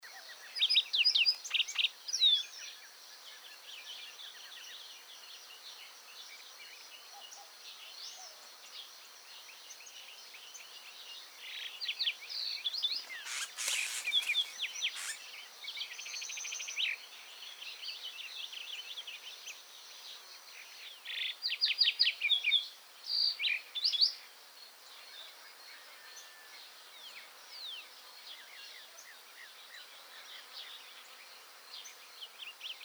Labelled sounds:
Lark Sparrow (Chondestes grammacus)
- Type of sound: song
- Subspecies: strigatus
- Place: Rodeo, Hidalgo County, New Mexico, United States
- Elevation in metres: 1200
- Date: 2012-07-14 07:10
- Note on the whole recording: full song by migrant(s); Individual No 2, 2nd cut